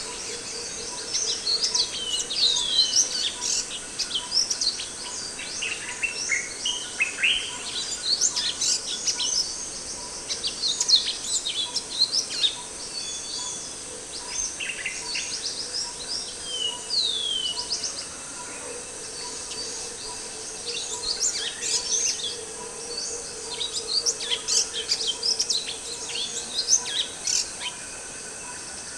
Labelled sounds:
Ussher's Flycatcher (Muscicapa ussheri)
- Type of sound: song
- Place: Atewa Range, Ghana
- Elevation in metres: 800
- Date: 2018-02-13 16:00